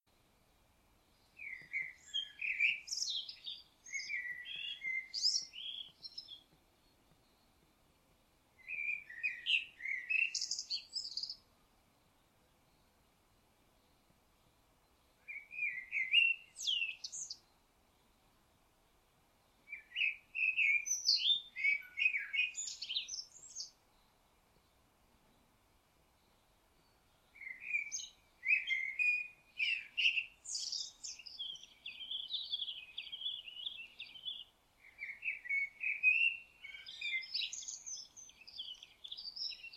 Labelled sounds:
Common Blackbird (Turdus merula)
- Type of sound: song
- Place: Münchenstein, Switzerland
- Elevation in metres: 280
- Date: 2015-05-26 08:30